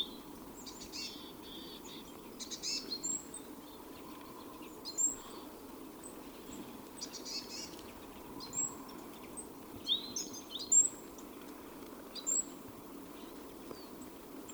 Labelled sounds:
Goldcrest (Regulus regulus)
- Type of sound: song, subsong
- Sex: male
- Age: adult
- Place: Brumunddal, Langodden, Furnesfjorden, Norway
- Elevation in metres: 150
- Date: 2020-03-07 15:04